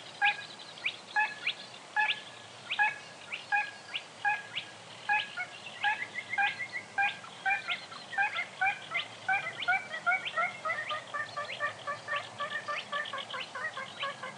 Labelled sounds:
Little Crake (Zapornia parva)
- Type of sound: song